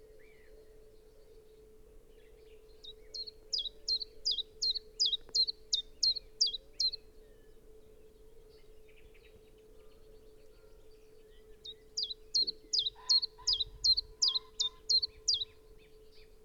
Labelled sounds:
Common Chiffchaff (Phylloscopus collybita)
- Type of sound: song